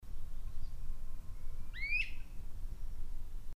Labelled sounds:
Great Crested Flycatcher (Myiarchus crinitus)
- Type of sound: call
- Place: San Isidro (Predio Corponor), vereda El Tabiro, San Cayetano, Norte de Santander, Colombia
- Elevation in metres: 380
- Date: 2009-12-17 06:30